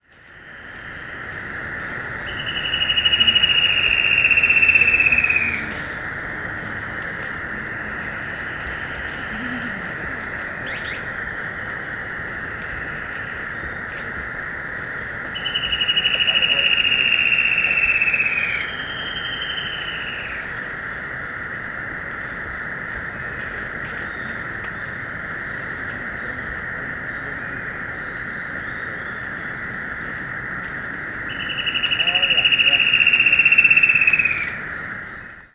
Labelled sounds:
White-browed Antbird (Myrmoborus leucophrys)
- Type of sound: duet
- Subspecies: angustirostris
- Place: Peperpot plantation, Suriname
- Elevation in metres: 10
- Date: 2023-02-20 09:00